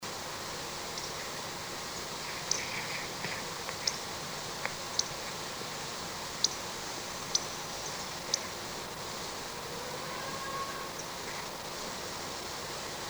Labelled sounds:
Cream-winged Cinclodes (Cinclodes albiventris)
- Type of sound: flight call
- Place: Cusco: Abra Malaga (Polylepis woodland), Peru
- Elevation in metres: 4300
- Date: 1983-07-16